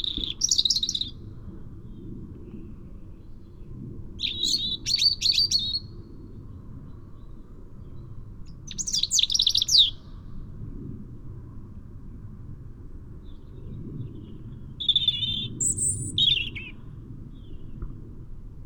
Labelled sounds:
European Robin (Erithacus rubecula)
- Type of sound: song